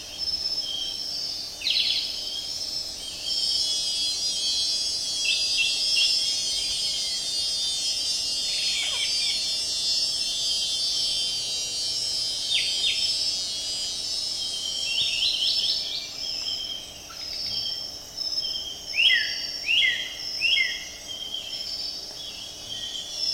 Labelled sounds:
Lawrence's Thrush (Turdus lawrencii)